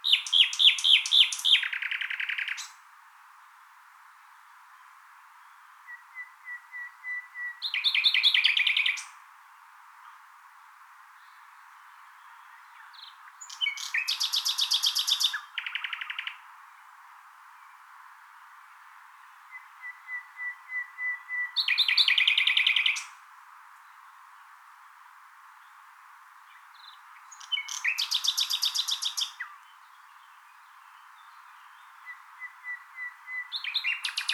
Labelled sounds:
Common Nightingale (Luscinia megarhynchos)
- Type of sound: song